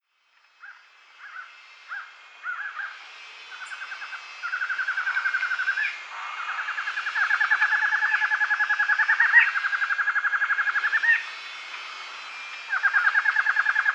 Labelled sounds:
Black-crowned Antshrike (Thamnophilus atrinucha)
- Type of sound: song
- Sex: male
- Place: RN Bellavista, Victoria, Colombia
- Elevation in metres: 1000
- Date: 2022-07-03 09:46